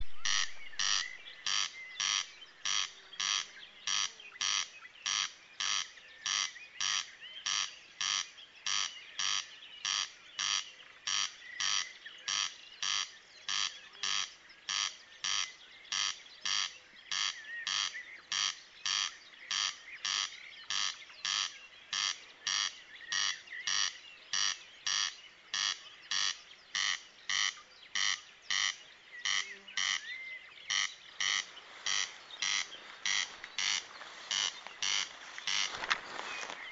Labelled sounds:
Corn Crake (Crex crex)
- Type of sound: song
- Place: Poretskiy rayon, Chuvashia, Russian Federation
- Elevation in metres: 70
- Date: 2013-06-11 02:30